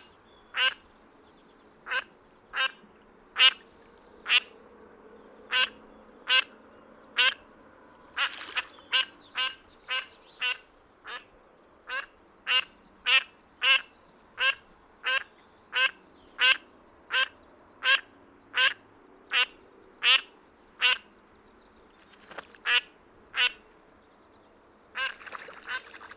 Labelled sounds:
Green-winged Teal (Anas carolinensis)
- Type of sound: call